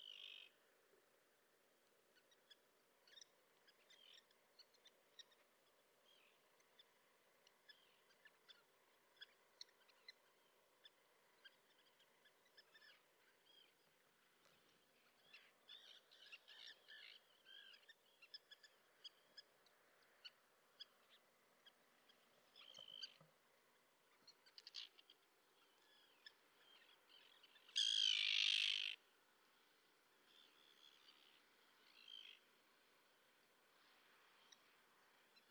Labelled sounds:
Common Tern (Sterna hirundo)
- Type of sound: call